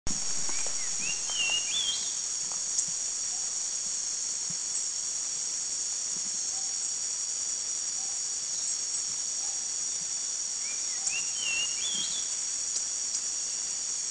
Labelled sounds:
Yellow-wattled Bulbul (Poliolophus urostictus)
- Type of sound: song
- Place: Baluno Station, Zamboanga Watershed, Mindanao, Philippines
- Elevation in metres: 800
- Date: 2011-09-04